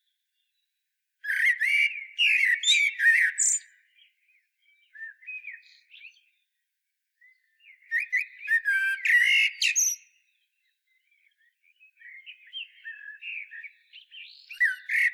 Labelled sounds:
Common Blackbird (Turdus merula)
- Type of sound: song